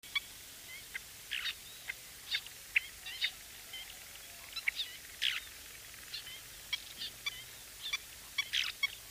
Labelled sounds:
Mediterranean Short-toed Lark (Alaudala rufescens)
- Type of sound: call
- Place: salinas de bonanza, sanlúcar de barrameda, cádiz, andalucía, Spain
- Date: 2016-08-17
- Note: Grabado por audiotrampeo en un cristalizador de salina rodeado de zonas áridas y praderas de almajo, hábitat típico de la especie